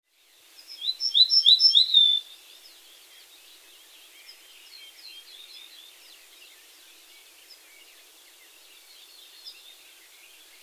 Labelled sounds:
Ortolan Bunting (Emberiza hortulana)
- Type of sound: song
- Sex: male
- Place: Hornborgasjön, Västra Götaland, Sweden
- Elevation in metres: 120
- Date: 1968-06-17 00:00
- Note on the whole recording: Same male but two different song